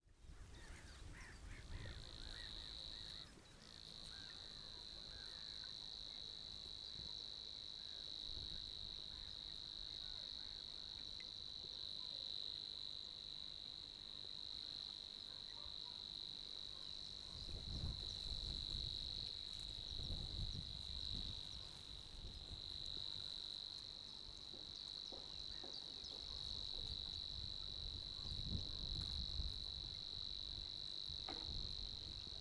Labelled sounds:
Savi's Warbler (Locustella luscinioides)
- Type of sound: song
- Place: Gmina Osieczna (near Wojnowice), leszczyński, Wielkopolskie, Poland
- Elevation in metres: 70
- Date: 2021-04-17 13:50